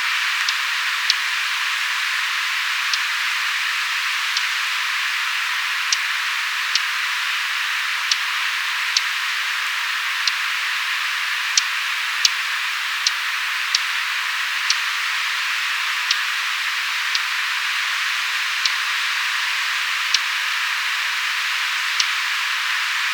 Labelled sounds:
Dusky Warbler (Phylloscopus fuscatus)
- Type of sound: call